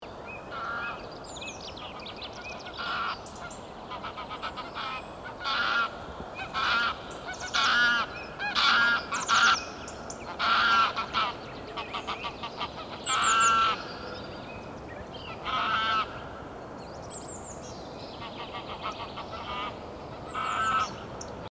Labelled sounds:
Greylag Goose (Anser anser)
- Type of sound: flight call
- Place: Lech Höhe Kissing, Germany
- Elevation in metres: 501
- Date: 2011-03-24
- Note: birds flying along the river direction north